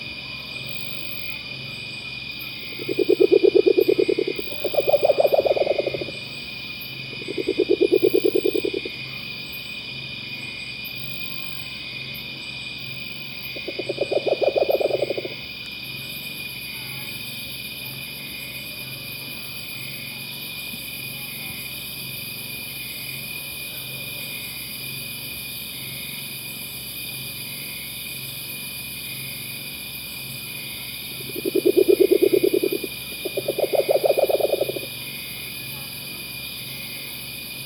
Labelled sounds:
Band-bellied Owl (Pulsatrix melanota)
- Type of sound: song
- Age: adult
- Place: Plataforma, San Martin, Peru
- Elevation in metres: 1600
- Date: 2022-11-08 19:30